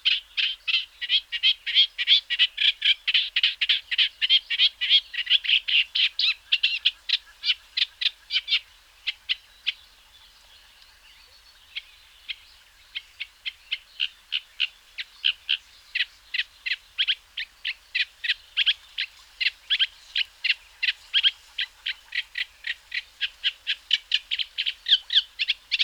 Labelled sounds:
Eurasian Reed Warbler (Acrocephalus scirpaceus)
- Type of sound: song